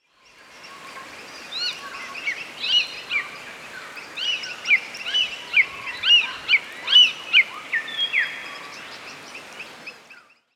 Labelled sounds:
Pacific Baza (Aviceda subcristata)
- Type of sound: song
- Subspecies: subcristata
- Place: Mango Lagoon, Oyala-Thumotang NP, Queensland, Australia
- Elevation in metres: 80
- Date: 2018-08-30 07:30